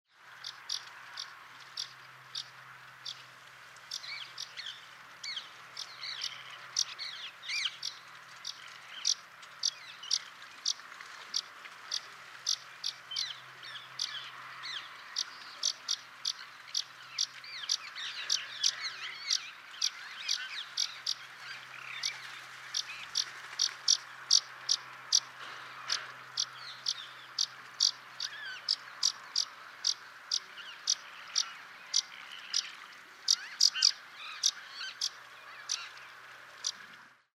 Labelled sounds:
Dusky Crag Martin (Ptyonoprogne concolor)
- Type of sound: call
- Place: Talab Shahi, India
- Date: 2019-04-07 10:00